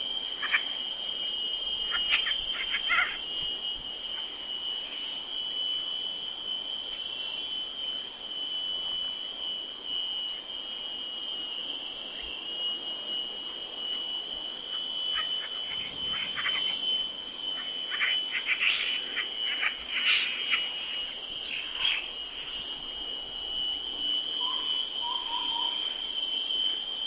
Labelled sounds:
Fluffy-backed Tit-Babbler (Macronus ptilosus)